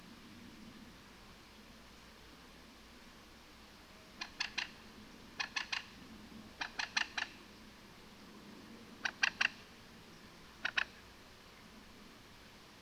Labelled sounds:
Common Moorhen (Gallinula chloropus)
- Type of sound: call
- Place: Copper Lane, Meath, County Meath, Ireland
- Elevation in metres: 90
- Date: 2024-01-10 04:30